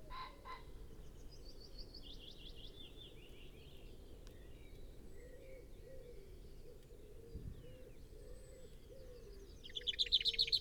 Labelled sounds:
Lesser Whitethroat (Curruca curruca)
- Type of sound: song